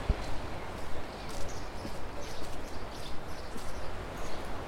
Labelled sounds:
Common House Martin (Delichon urbicum)
- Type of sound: song
- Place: Tarragonès (near Salou), Tarragona, Catalunya, Spain
- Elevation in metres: 20
- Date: 2020-06-21 11:00